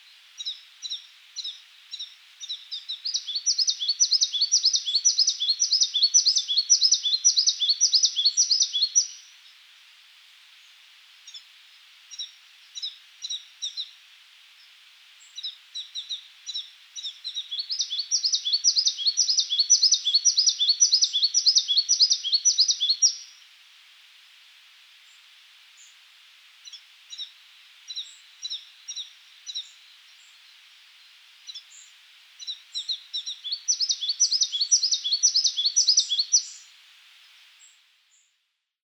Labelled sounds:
Common Chiffchaff (Phylloscopus collybita)
- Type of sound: Song